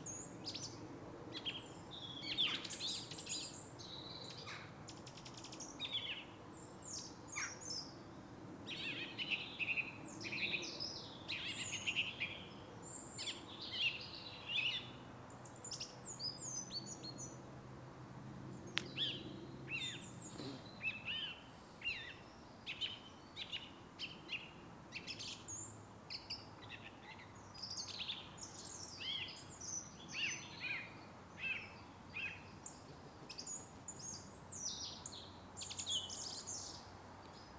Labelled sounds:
Song Thrush (Turdus philomelos)